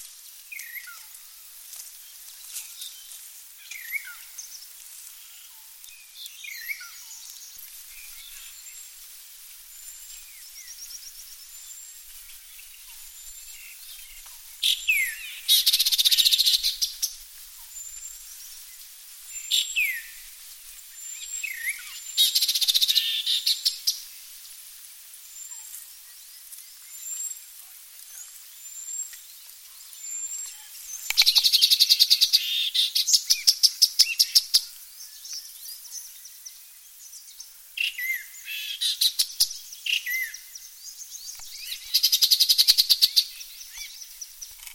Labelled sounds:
Chestnut-capped Babbler (Timalia pileata)